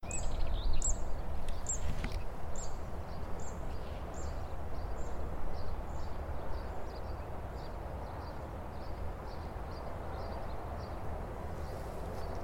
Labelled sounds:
Zitting Cisticola (Cisticola juncidis)
- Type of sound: flight call
- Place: Tarragonès (near Cambrils), Tarragona, Catalunya, Spain
- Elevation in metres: 30
- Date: 2020-05-20 09:30